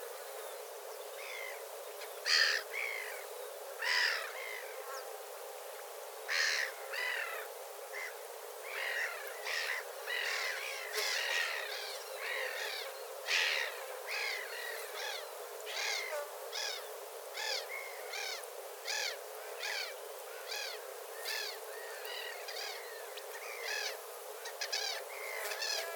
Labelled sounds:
Black-headed Gull (Chroicocephalus ridibundus)